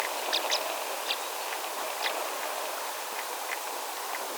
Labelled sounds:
Blyth's Pipit (Anthus godlewskii)
- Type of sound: call, flight call
- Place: Baikal Ringing Station, Tankhoy, Irkutsk, Russian Federation
- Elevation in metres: 440
- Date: 2018-05-15 16:36